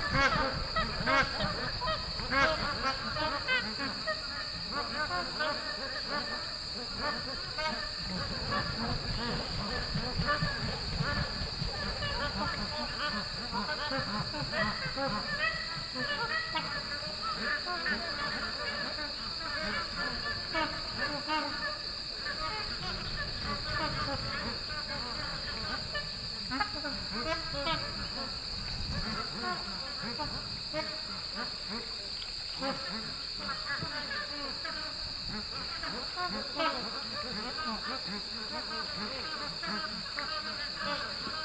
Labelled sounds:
Magpie Goose (Anseranas semipalmata)
- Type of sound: call